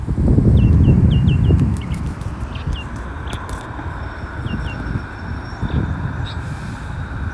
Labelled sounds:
Sooty-headed Bulbul (Pycnonotus aurigaster)
- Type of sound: call, song
- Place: Wuyuanhe National Wetland Park, Haikou, Hainan, China
- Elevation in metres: 10
- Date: 2023-03-04 11:00